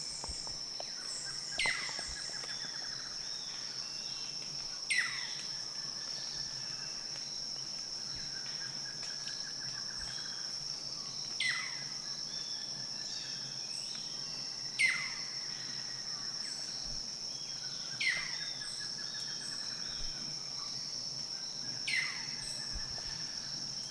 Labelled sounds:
Buff-throated Woodcreeper (Xiphorhynchus guttatus)
- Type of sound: call